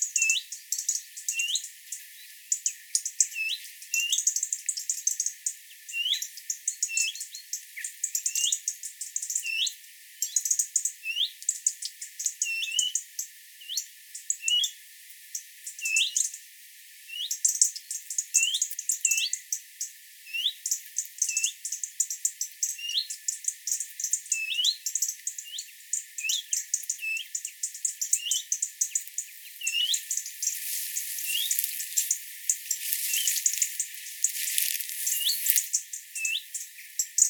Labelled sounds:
Common Redstart (Phoenicurus phoenicurus)